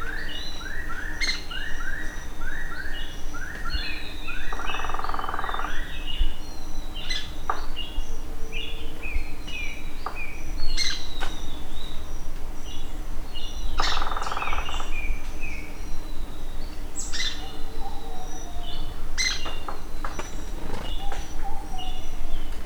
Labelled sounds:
Stub-tailed Spadebill (Platyrinchus cancrominus)
- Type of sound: call